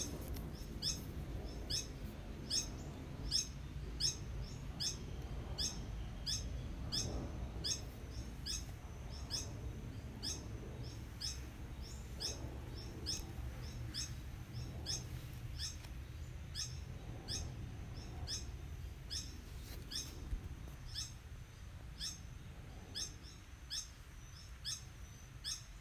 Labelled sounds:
Green Hermit (Phaethornis guy)
- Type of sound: Lek
- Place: Ecohotel Los Lagos, Marsella, Risaralda, Colombia
- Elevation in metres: 1600
- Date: 2019-07-21 16:00